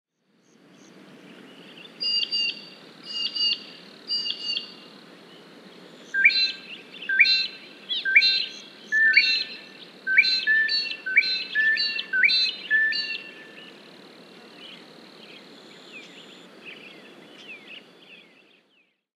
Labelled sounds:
Magpie-lark (Grallina cyanoleuca)
- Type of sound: song
- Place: Mount Wood Homestead area, Sturt NP, New South Wales, Australia
- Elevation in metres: 130
- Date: 2020-08-28 17:00